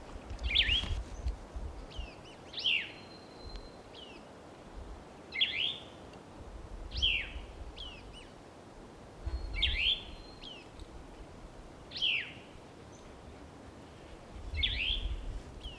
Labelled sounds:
Plumbeous Vireo (Vireo plumbeus)
- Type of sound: song
- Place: Big Elk Meadows Trail, United States
- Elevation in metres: 2300
- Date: 2018-06-12 11:10
- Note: Same bird as XC424054. Natural vocalization of two birds moving in a stand of Ponderosa Pines